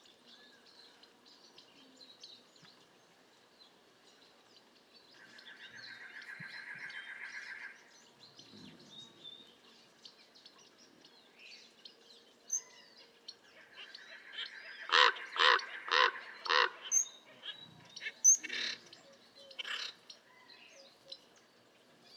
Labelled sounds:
Northern Raven (Corvus corax)
- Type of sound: call